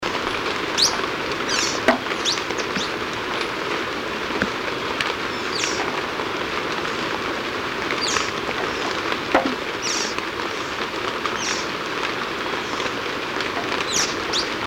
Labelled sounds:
Slaty Antwren (Myrmotherula schisticolor)
- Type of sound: call
- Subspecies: interior
- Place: Napo: 13 km SE San Rafael, Ecuador
- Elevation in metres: 1200
- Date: 1990-11-04